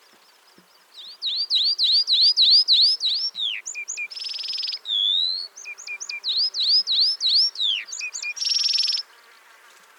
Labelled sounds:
Rosy Pipit (Anthus roseatus)
- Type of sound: song
- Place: Wuyi Shan, Jiangxi, China
- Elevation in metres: 2100
- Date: 2002-06-09 08:00